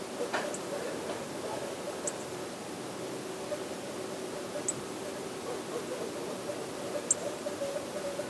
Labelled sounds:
Hawfinch (Coccothraustes coccothraustes)
- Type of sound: nocturnal flight call
- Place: Solsonès (near Solsona), Lleida, Catalunya, Spain
- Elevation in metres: 700
- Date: 2021-10-24 04:00